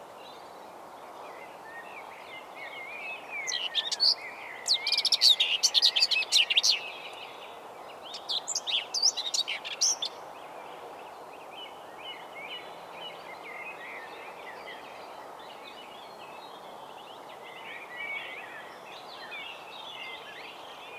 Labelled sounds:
Common Whitethroat (Curruca communis)